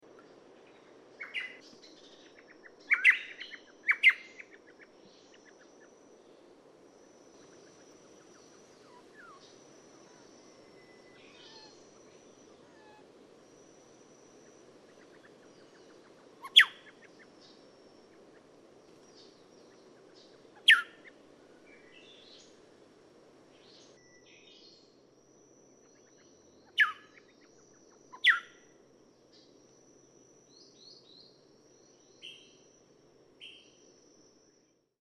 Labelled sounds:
Kadavu Honeyeater (Meliphacator provocator)
- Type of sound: call
- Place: Vunisea - Namara Road, Kadavu, Fiji
- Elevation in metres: 100
- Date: 2012-06-28 11:12
- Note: Same individual as XC 109212. Bird holding on to some vines in lower strata in a patch of secondary forest. Inquisitiveley looking down at me from about 5m distance. Recording equipment: Telinga Pro 7 stereo dat mic, sound devices 702